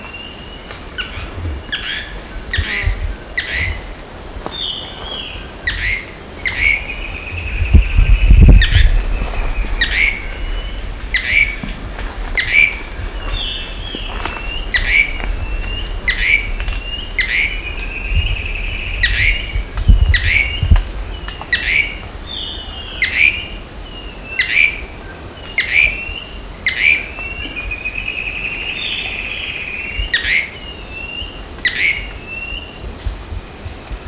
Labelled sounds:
Snow-capped Manakin (Lepidothrix nattereri)
- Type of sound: call
- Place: Noel Kempff Mercado National Park, Los Fierros, Bolivia
- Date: 2002-10-27 06:23
- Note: Perch height 7 m. Distance to mike: 13 m. series of calls, male. Habitat: Evergreen lowland forest, Terra firme forest. Ref: NKM01A215